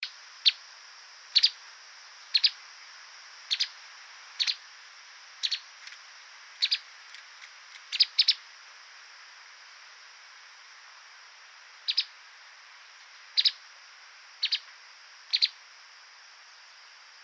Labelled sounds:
Streaked Spiderhunter (Arachnothera magna)
- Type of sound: call
- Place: Kaeng Krachan National Park, Panoenthung Campsite, Km 30-32, Phetchaburi, Thailand
- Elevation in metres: 950
- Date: 2015-02-01 15:00